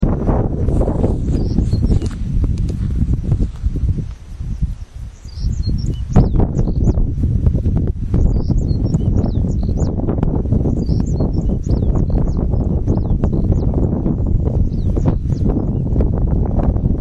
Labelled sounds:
Hellmayr's Pipit (Anthus hellmayri)
- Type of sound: song
- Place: Banhado do Maçarico, Rio Grande, Rio Grande do Sul, Brazil
- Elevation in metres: 14
- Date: 2013-01-11 19:30